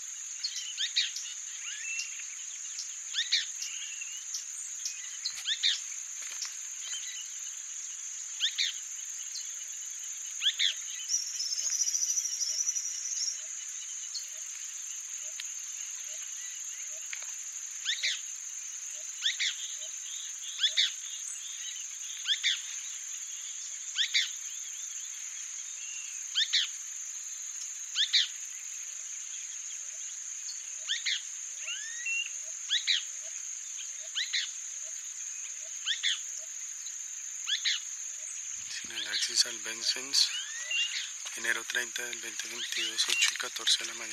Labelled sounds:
Pale-breasted Spinetail (Synallaxis albescens)